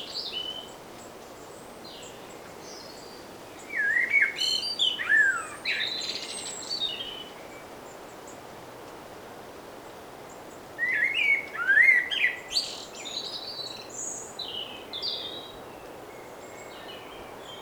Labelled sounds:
Common Blackbird (Turdus merula)
- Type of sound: song